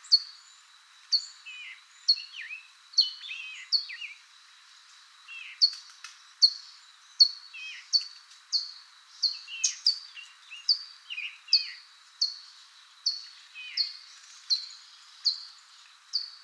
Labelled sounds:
Summer Tanager (Piranga rubra)
- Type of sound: song